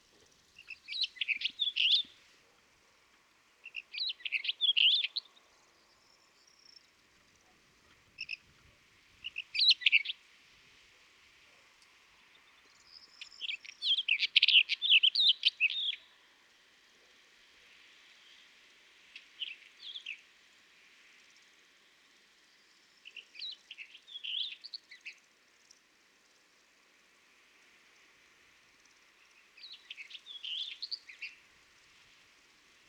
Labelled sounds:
Black Wheatear (Oenanthe leucura)
- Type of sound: song
- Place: Hoya de Huesca/Plana de Uesca (near Quicena), Huesca, Aragon, Spain
- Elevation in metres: 550
- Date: 2022-05-19 15:00